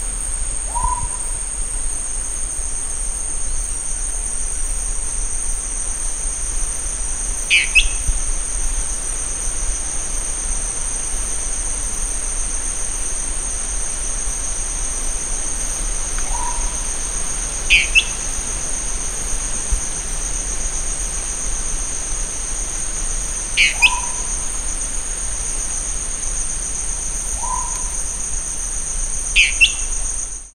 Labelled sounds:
Dwarf Tyrant-Manakin (Tyranneutes stolzmanni)
- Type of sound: song